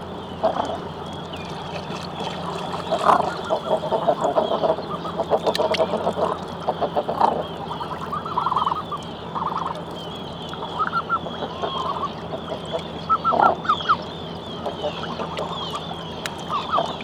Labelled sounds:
Common Eider (Somateria mollissima)